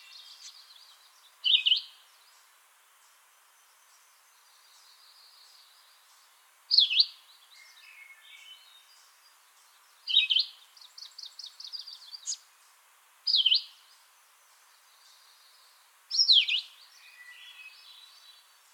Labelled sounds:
Philadelphia Vireo (Vireo philadelphicus)
- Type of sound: song